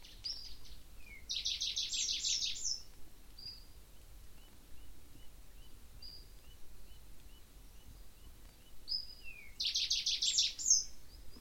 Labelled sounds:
Cinnamon Bracken Warbler (Bradypterus cinnamomeus)
- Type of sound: call, song
- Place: Bufumbira (near Bwanjebe), Wilaya ya Kisoro, Mkoa wa Magharibi, Uganda
- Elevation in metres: 2600
- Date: 2005-11-22 11:00
- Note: No modification. Along the trail towards Mt. Sabinyo, no exact coordinates